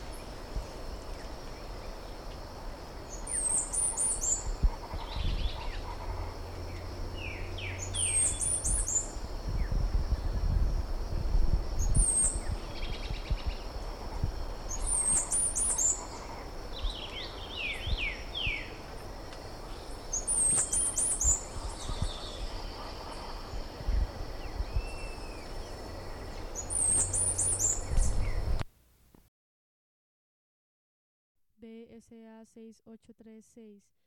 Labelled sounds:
Black-headed Brushfinch (Arremon atricapillus)